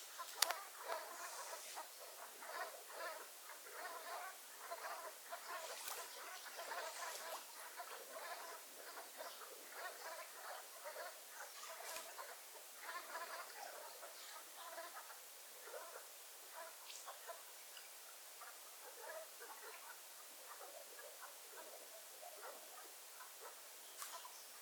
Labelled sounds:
Brant Goose (Branta bernicla)
- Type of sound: alarm call